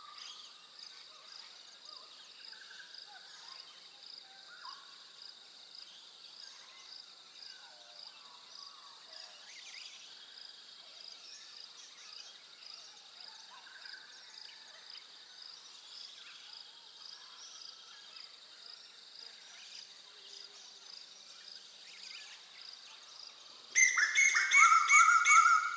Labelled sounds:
Pacific Koel (Eudynamys orientalis)